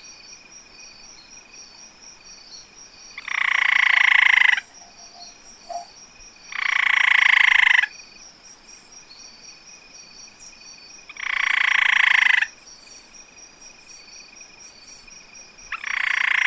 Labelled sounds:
Stiles's Tapaculo (Scytalopus stilesi)
- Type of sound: song